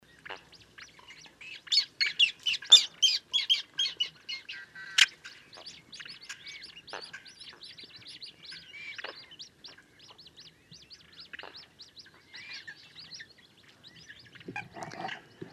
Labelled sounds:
American Coot (Fulica americana)
- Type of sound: call
- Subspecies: americana
- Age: adult, juvenile
- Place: Ruby Lake National Wildlife Refuge, Elko County, Nevada, United States
- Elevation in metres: 1800
- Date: 2018-06-10 12:21
- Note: calls seeming to come from juveniles that were seen; also a few short adult calls